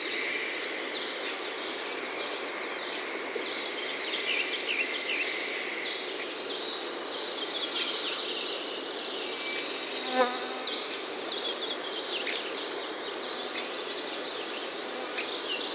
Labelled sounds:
White-throated Rock Thrush (Monticola gularis)
- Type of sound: song
- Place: Road to Teplie Ozera, Irkutsk Oblast, Russian Federation
- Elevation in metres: 480
- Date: 2019-06-20 05:00